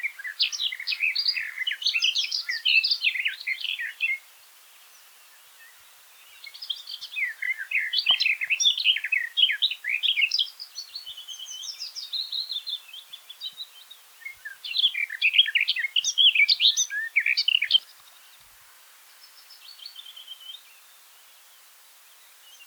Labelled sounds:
Garden Warbler (Sylvia borin)
- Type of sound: song